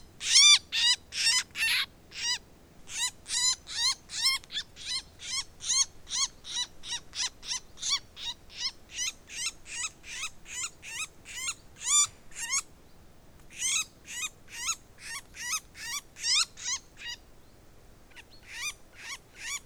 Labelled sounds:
Red-backed Shrike (Lanius collurio)
- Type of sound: call